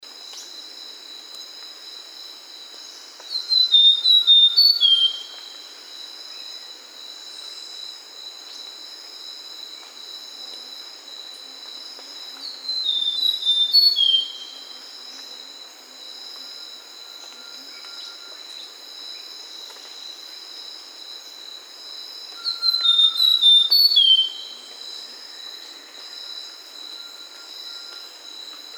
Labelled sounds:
Brown Fulvetta (Alcippe brunneicauda)
- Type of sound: song
- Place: Kubah National Park, waterfall trail, Sarawak, Malaysia
- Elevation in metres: 340
- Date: 2014-02-17 10:37